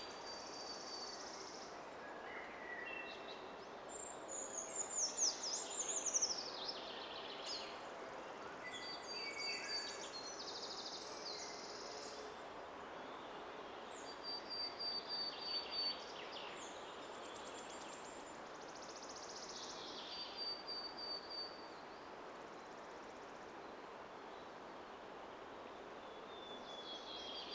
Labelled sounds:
Eurasian Treecreeper (Certhia familiaris)
- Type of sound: song